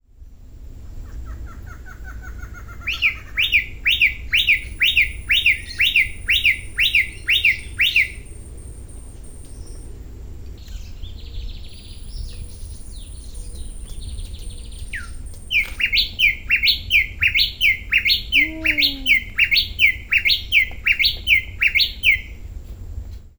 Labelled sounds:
Buff-breasted Wren (Cantorchilus leucotis)
- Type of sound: song
- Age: adult
- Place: Salto del Guairá, Salto del Guairá, Canindeyú Department, Paraguay
- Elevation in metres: 240
- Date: 2024-01-05 11:00